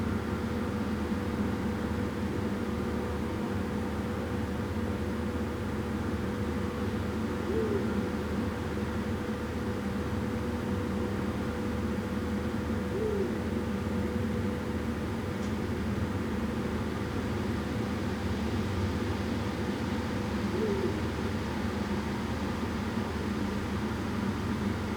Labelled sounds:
Eurasian Eagle-Owl (Bubo bubo)
- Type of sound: song